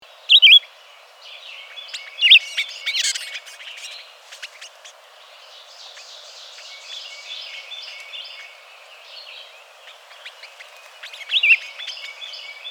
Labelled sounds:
Red-eyed Vireo (Vireo olivaceus)
- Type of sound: call
- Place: Steel Creek, Buffalo National River, Madison Co., Arkansas, United States
- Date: 2009-04-26 11:50
- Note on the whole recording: agressive calls from a group of three or four birds